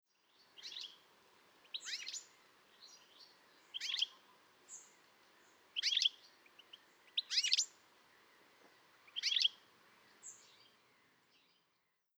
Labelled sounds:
European Goldfinch (Carduelis carduelis)
- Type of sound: call
- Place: Hornborgasjön, Västra Götaland, Sweden
- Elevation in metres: 120
- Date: 2017-07-15 09:07